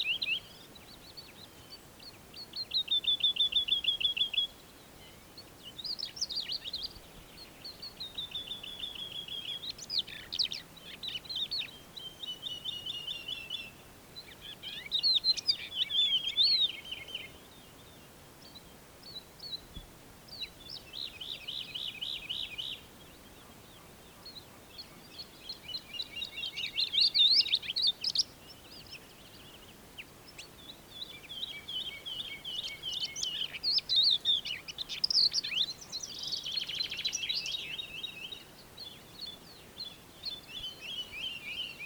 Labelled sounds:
Woodlark (Lullula arborea)
- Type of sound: song